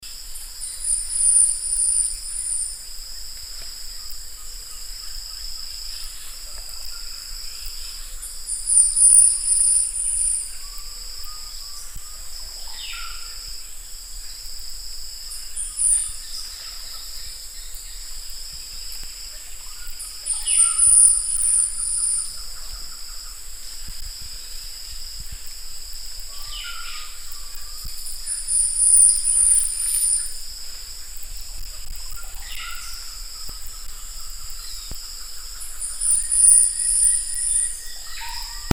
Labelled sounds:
Pectoral Sparrow (Arremon taciturnus)
- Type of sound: song
- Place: Machuhuasi Lake, Alto Madre de Dios, Peru
- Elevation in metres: 550
- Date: 2011-11-07 09:00